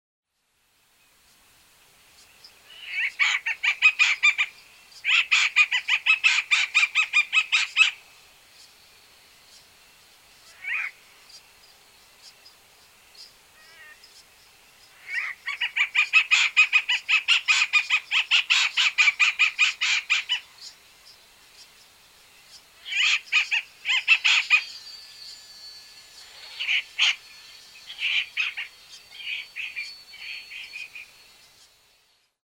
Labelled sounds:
Roadside Hawk (Rupornis magnirostris)
- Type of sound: flight song
- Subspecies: pucherani
- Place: Alrededores desembocadura arroyo Maldonado, Maldonado, Uruguay
- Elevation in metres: 15
- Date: 2005-02-15